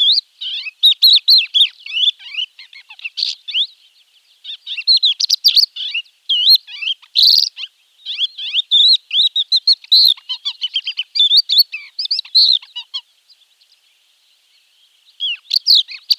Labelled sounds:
Thekla's Lark (Galerida theklae)